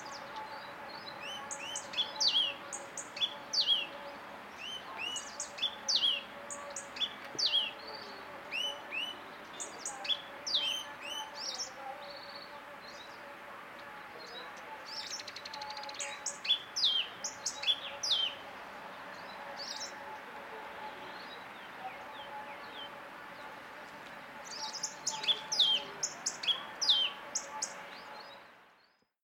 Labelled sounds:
Groundscraper Thrush (Turdus litsitsirupa)
- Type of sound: song